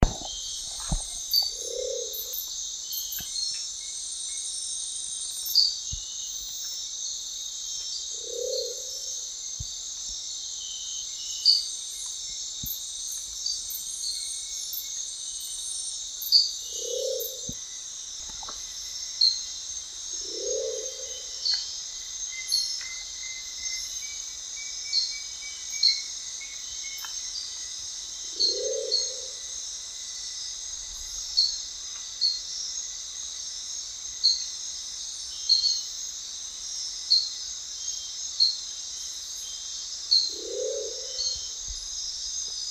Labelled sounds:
Crested Owl (Lophostrix cristata)
- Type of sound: song
- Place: Casa Calateas, Costa Rica
- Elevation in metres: 140
- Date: 2016-10-16 03:30